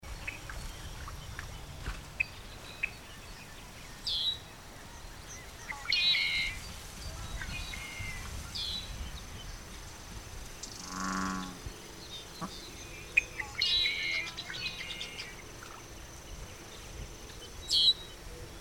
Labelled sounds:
Red-winged Blackbird (Agelaius phoeniceus)
- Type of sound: call, song
- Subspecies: neutralis
- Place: El Rosario, Baja California, Mexico
- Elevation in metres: 50
- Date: 2006-05-07 08:00